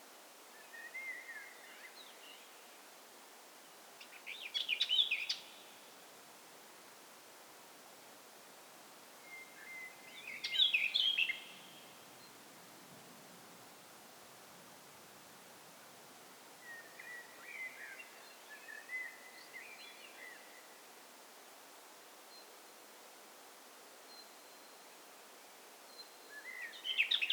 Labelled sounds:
Hume's Whitethroat (Curruca althaea)
- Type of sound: song